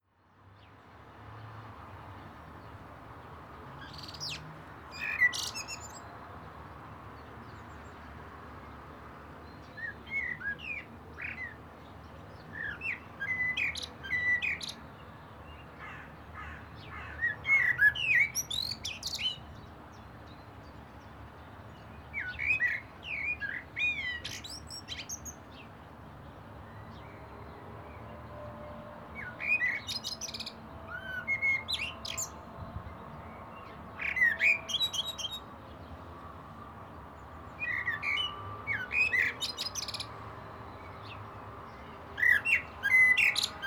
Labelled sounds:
Common Blackbird (Turdus merula)
- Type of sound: call, song
- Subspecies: merula
- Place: Hochdorf / Enz, Baden-Württemberg, Germany
- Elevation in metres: 360
- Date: 2022-03-16 07:42